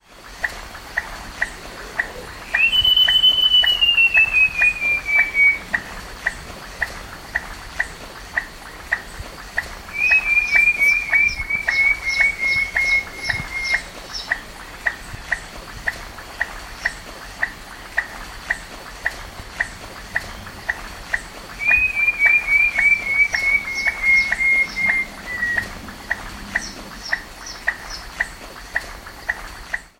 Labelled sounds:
Flutist Wren (Microcerculus ustulatus)
- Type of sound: song
- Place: La Escalera, Bolívar, Venezuela
- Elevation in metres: 1400
- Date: 2015-02-04 00:00